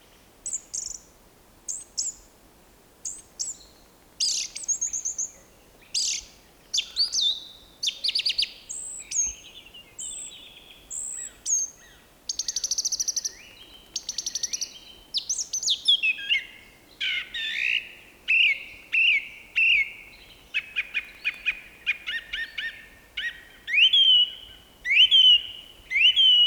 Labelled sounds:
Song Thrush (Turdus philomelos)
- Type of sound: song